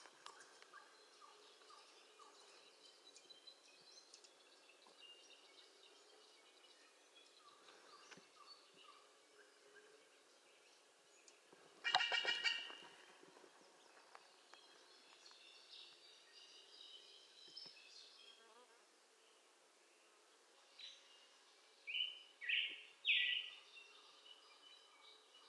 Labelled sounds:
Hepatic Tanager (Piranga hepatica)